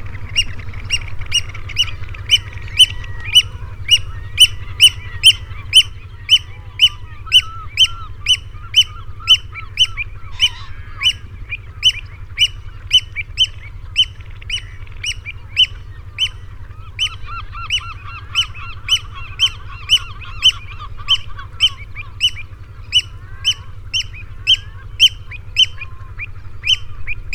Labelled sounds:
Pied Avocet (Recurvirostra avosetta)